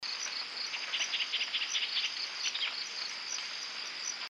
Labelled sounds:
White-rumped Triller (Lalage leucopygialis)
- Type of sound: call
- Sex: male
- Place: Tambun, West Dumoga, North Sulawesi, Indonesia
- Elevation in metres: 160
- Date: 2014-08-17 06:41